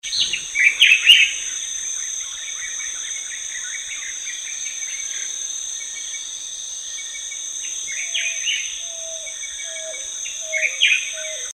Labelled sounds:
Red-tailed Greenbul (Criniger calurus)
- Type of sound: song
- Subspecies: calurus
- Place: Korup National Park, Cameroon
- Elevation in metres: 100
- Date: 2012-03-30